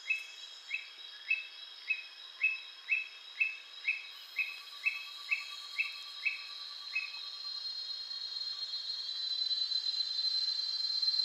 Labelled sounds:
Tschudi's Woodcreeper (Xiphorhynchus chunchotambo)
- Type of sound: call